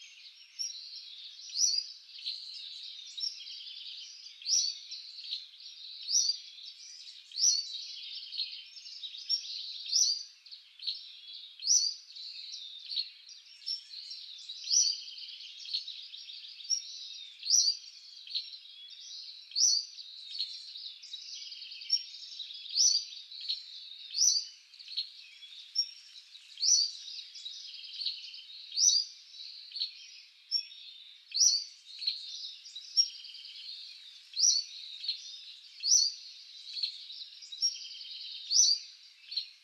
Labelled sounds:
Cordilleran Flycatcher (Empidonax occidentalis)
- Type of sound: dawn song